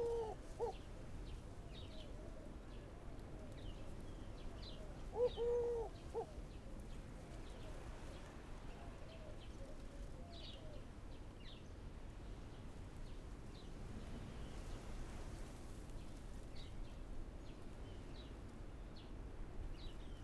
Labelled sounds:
Eurasian Collared Dove (Streptopelia decaocto)